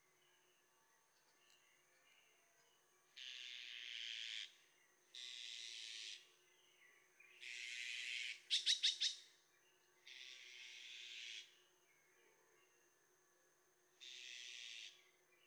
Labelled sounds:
Azure-winged Magpie (Cyanopica cyanus)